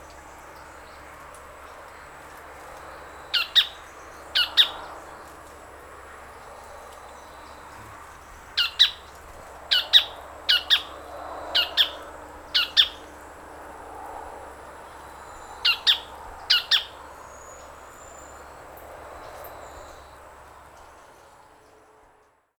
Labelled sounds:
Hoary-throated Spinetail (Synallaxis kollari)
- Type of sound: song